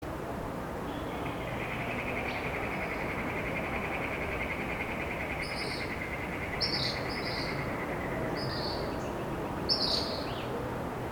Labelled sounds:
Hispaniolan Lizard Cuckoo (Coccyzus longirostris)
- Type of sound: song
- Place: Puerto Plata, Dominican Republic
- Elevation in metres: 60
- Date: 2015-01-25 10:30